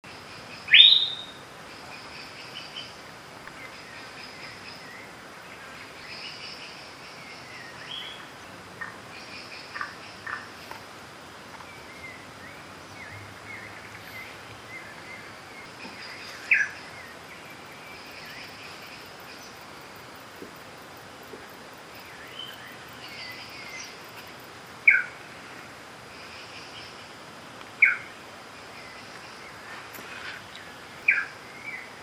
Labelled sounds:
Blue-backed Manakin (Chiroxiphia pareola)
- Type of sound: call
- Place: Paulista, Estação Ecológica de Caetés, State of Pernambuco, Brazil
- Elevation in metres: 20
- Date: 2018-02-20 14:51